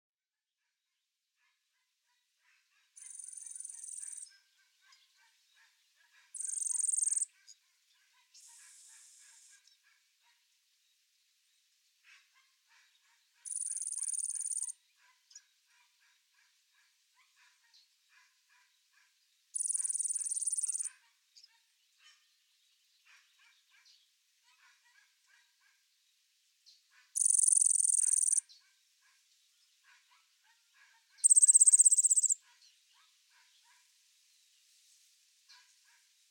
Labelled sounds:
Yellow-faced Grassquit (Tiaris olivaceus)
- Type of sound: song
- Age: adult
- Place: San Augustin Etla, camino al bosque, Mexico
- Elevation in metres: 1900
- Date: 2013-08-13 14:00